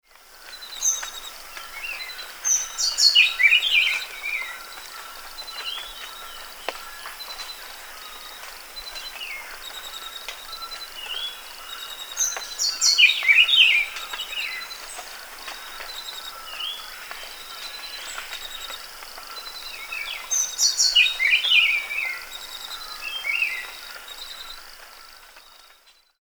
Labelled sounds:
Buff-throated Saltator (Saltator maximus)
- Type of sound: canto
- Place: Linha C-30, Brazil
- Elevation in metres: 100
- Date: 2018-07-07 07:45